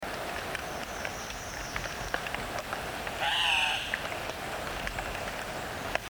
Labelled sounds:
Andean Cock-of-the-rock (Rupicola peruvianus)
- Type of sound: song
- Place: Nariño; La Planada, Colombia
- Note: Previously published on AVoCet as AV9240. Certainty: 100%. ID determined by: not specifically indicated; recordist normally sees birds recorded and indicates if any question; distinctive. GPS: BirdLife IBA Factsheet. could be calls